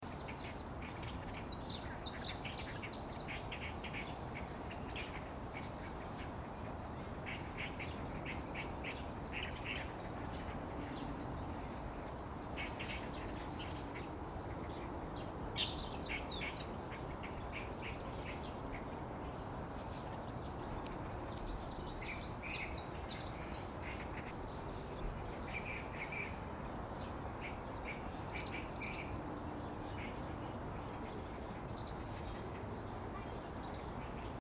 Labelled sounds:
Two-barred Warbler (Phylloscopus plumbeitarsus)
- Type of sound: call, song
- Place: Olympic Forest Park, Beijing, China
- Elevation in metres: 40
- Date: 2022-05-07 06:15